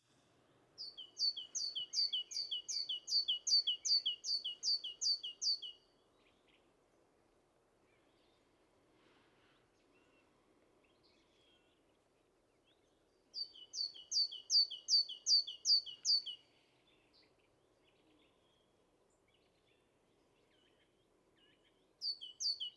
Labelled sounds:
Great Tit (Parus major)
- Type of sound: song
- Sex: male
- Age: adult
- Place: Helgøya, Ringsaker, Hedmark, Norway
- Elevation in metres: 280
- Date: 2024-04-21 10:31